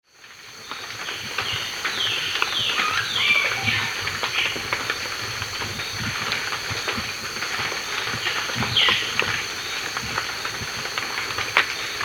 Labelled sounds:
Scaly-breasted Woodpecker (Celeus grammicus)
- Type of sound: call
- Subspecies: verreauxii
- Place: Sucumbíos: 'Sacha Lodge', n bank Río Napo, Ecuador
- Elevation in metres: 230
- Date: 1995-01-10 08:00